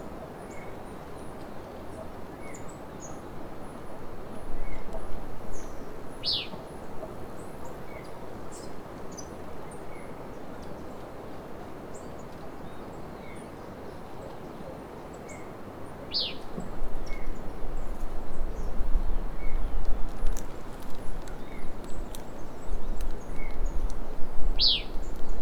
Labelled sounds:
Mountain Elaenia (Elaenia frantzii)
- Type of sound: song